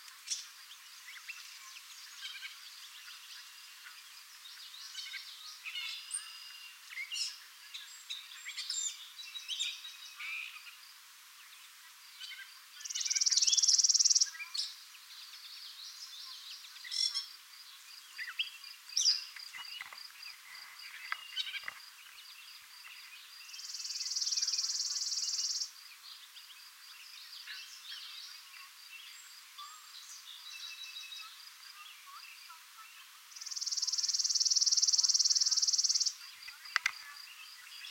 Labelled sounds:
Chipping Sparrow (Spizella passerina)
- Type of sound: song